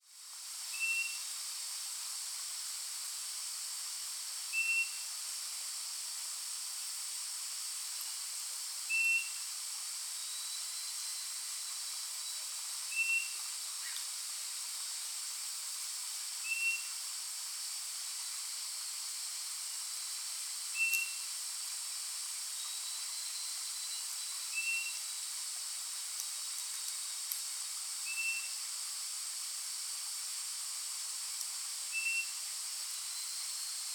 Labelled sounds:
Short-tailed Scimitar Babbler (Napothera danjoui)
- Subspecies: parvirostris
- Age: adult
- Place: Bach Ma National Park, Vietnam
- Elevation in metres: 1000
- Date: 2022-06-03 12:30